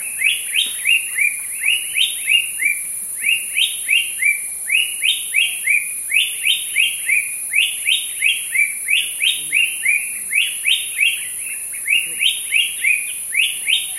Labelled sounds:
Barred Long-tailed Cuckoo (Cercococcyx montanus)
- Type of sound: song
- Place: Mubwindi trail, Ruhija, Bwindi Impenetrable Forest, Uganda
- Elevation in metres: 2200
- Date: 2013-02-17 08:15